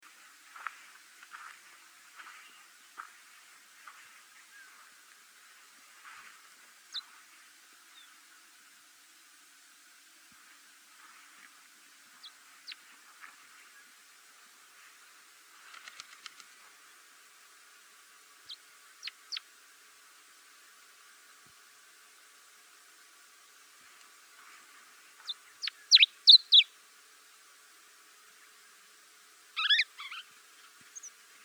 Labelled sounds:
Cape Bunting (Emberiza capensis)
- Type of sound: call, song
- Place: Kagga Kamma PNR, Western Cape, South Africa
- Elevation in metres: 1100
- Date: 2017-09-28 08:30
- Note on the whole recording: A long sequence of a pair of birds hopping virtually right by my feet. I was literally pointing the microphone straight down. Many of these calls are very soft and would hardly be audible from further away. There are some interesting call variations and some short song fragments, presumably from the male bunting